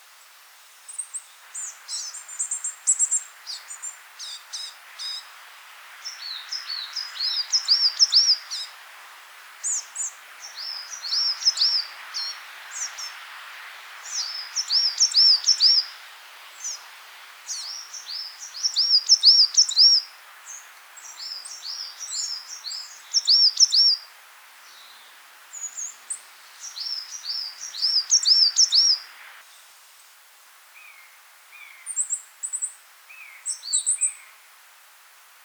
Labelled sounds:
Coal Tit (Periparus ater)
- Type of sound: call
- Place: Valleraugue, Gard, Occitanie, France
- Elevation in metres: 1100
- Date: 2017-07-15 17:00